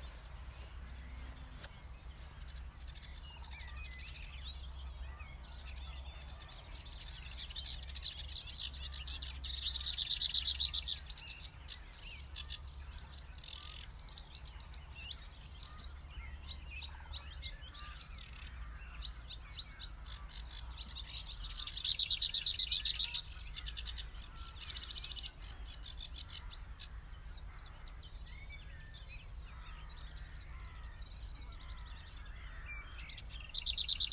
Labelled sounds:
Sedge Warbler (Acrocephalus schoenobaenus)
- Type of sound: song